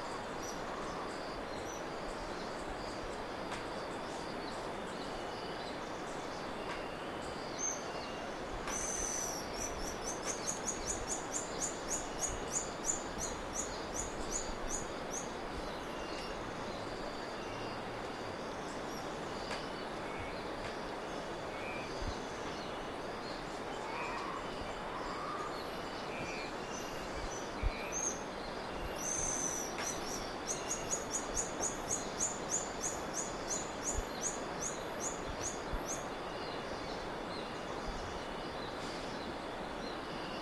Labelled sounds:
Black-streaked Puffbird (Malacoptila fulvogularis)
- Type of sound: call